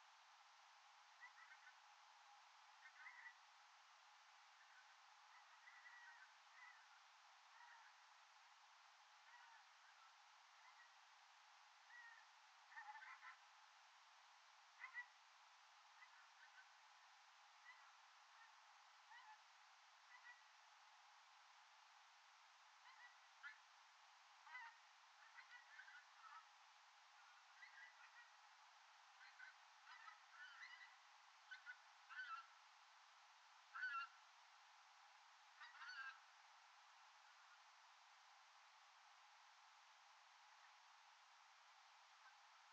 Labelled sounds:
Pink-footed Goose (Anser brachyrhynchus)
- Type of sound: nocturnal flight call